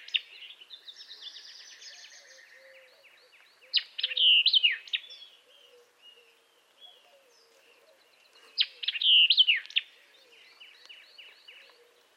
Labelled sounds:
White-eyed Vireo (Vireo griseus)
- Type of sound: song